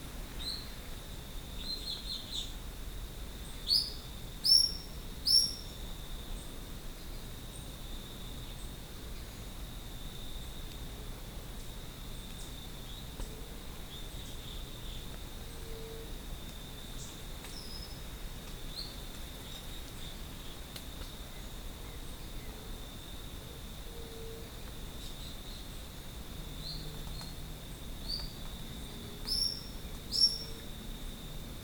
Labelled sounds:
Yellow-olive Flatbill (Tolmomyias sulphurescens)
- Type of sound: call, song
- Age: adult
- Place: Taquaral de Goiás, Taquaral de Goiás, Goiás, Brazil
- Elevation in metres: 750
- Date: 2023-07-20 8:06
- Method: in the hand